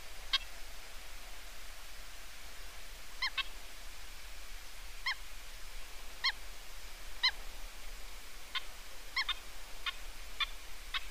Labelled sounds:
Black-winged Stilt (Himantopus himantopus)
- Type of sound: call